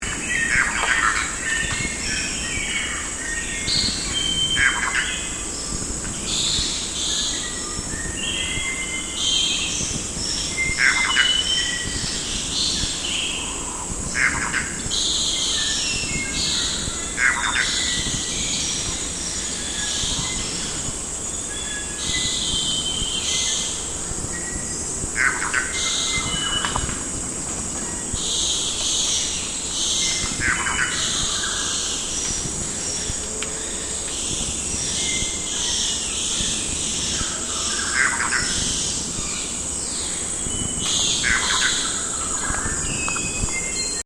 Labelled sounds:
Yellow-faced Myna (Mino dumontii)
- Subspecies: dumontii
- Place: Timika, Freeport, Mimika, Papua, Indonesia
- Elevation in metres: 100
- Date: 2000-08-07 16:00